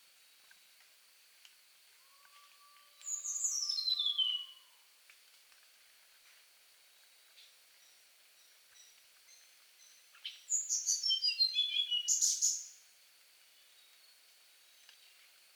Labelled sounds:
Fulvous-chested Jungle Flycatcher (Cyornis olivaceus)
- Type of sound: song